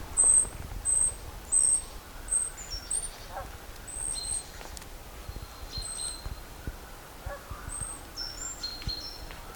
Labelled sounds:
Goldcrest (Regulus regulus)
- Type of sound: call
- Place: Kalmthout, Antwerpen, Vlaanderen, Belgium
- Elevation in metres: 30
- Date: 2018-01-21 09:00